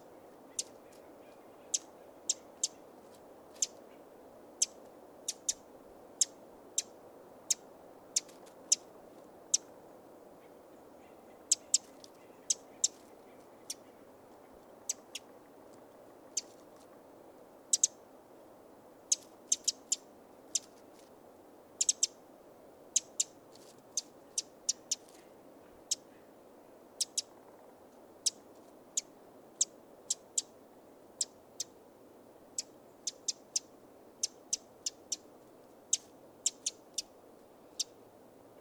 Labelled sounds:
Pacific Wren (Troglodytes pacificus)
- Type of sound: call